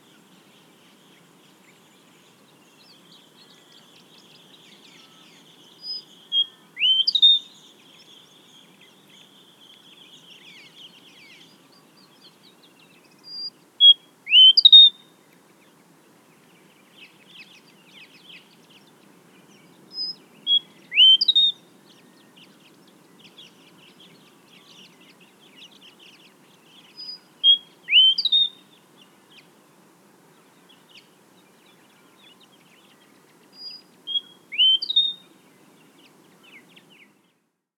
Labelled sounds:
Western Bristlebird (Dasyornis longirostris)
- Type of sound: song